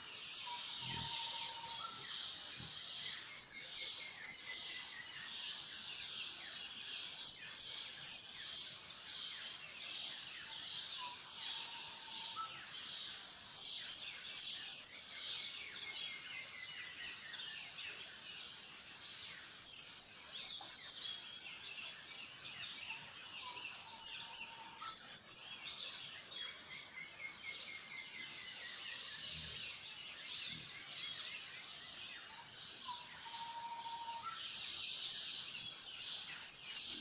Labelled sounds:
Rufous-tailed Hummingbird (Amazilia tzacatl)
- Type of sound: song